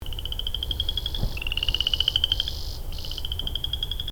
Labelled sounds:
Clay-colored Sparrow (Spizella pallida)
- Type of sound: song
- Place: Wood Buffalo (near Fort McMurray), Division No. 16, Alberta, Canada
- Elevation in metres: 260
- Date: 2014-05-28 23:32